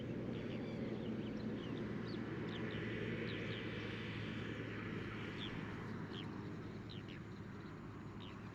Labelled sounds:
Eurasian Skylark (Alauda arvensis)
- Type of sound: flight call
- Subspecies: armenica
- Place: Wamm Farms, Dibba Al Fujairah, Fujairah, United Arab Emirates
- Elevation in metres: 20
- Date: 2022-12-03 12:30